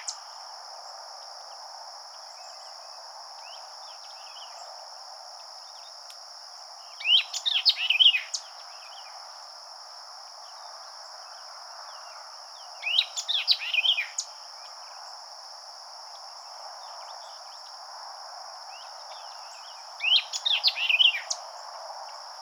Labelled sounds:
White-eyed Vireo (Vireo griseus)
- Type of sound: song